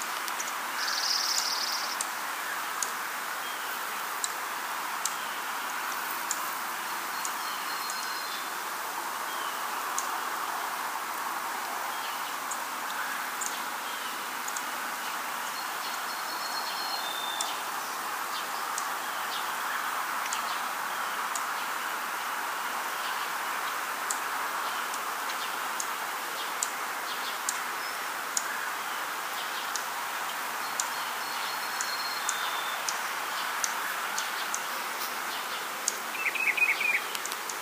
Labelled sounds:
Dark-eyed Junco (Junco hyemalis)